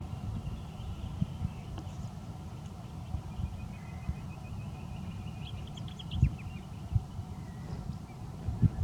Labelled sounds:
Tawny-crowned Honeyeater (Gliciphila melanops)
- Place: Ben Boyd National Park -- Green Cape, Australia
- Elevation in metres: 110
- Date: 2020-10-04 7:16